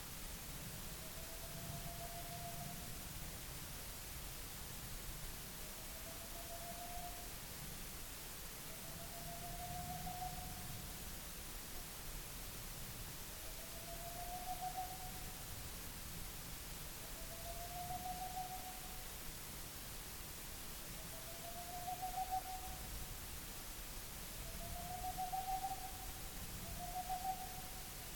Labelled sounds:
Boreal Owl (Aegolius funereus)
- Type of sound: song